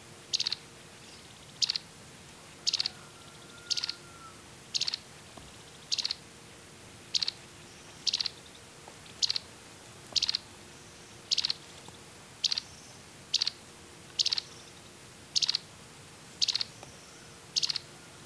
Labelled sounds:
White-throated Tyrannulet (Mecocerculus leucophrys)
- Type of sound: dawn song